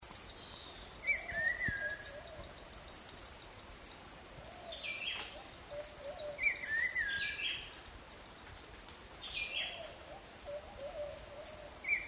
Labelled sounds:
Slate-colored Grosbeak (Saltator grossus)
- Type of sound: song
- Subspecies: grossus
- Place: Sector Colibrí, Cordillera del Cóndor (Zamora Chinchipe), Ecuador
- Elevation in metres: 1400
- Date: 2012-11-08 16:45